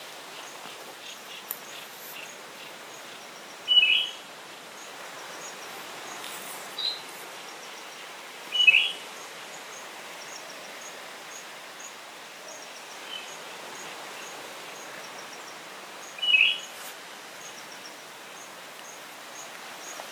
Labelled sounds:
Sombre Greenbul (Andropadus importunus)
- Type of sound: call
- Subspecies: insularis
- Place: Chale Island, Kwale, Kenya
- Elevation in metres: 0
- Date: 2017-07-25 07:22
- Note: Recorder: iPhone 5s; amplified, background noise reduced using Audacity